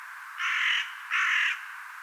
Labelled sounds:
Carrion Crow (Corvus corone)
- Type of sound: call
- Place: Baikal Ringing Station, Tankhoy, Irkutsk, Russian Federation
- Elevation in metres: 440
- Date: 2018-05-28